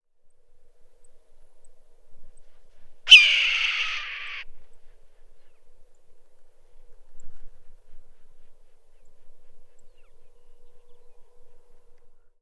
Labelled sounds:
Red-tailed Hawk (Buteo jamaicensis)
- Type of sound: cry
- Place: Little Firehole Road, Flaming Gorge NRA, Wyoming, United States
- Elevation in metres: 1645
- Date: 2008-06-29 06:43
- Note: This hawk flew right toward me from some distance away, and gave two cries like this one while in flight